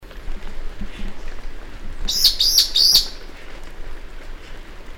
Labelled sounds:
Black-billed Scythebill (Campylorhamphus falcularius)
- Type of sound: call
- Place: Parque do Zizo, Sao Paulo state, Brazil
- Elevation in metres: 700
- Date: 2006-05-07 08:57